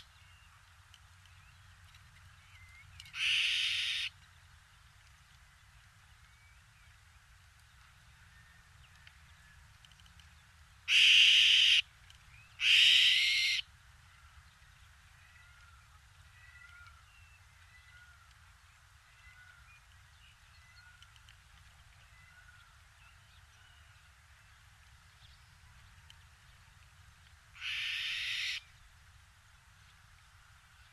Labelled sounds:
Black-winged Kite (Elanus caeruleus)